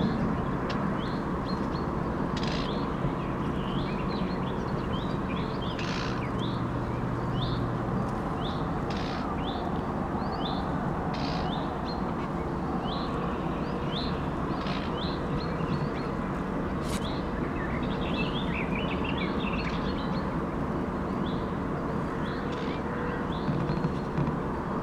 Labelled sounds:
Eurasian Reed Warbler (Acrocephalus scirpaceus)